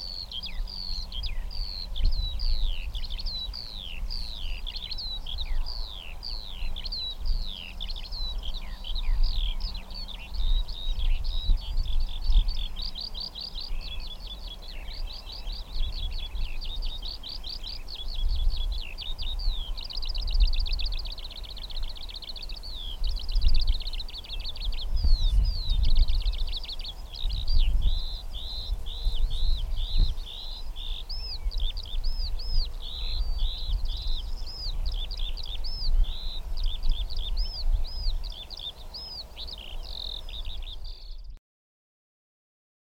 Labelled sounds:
Eurasian Skylark (Alauda arvensis)
- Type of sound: song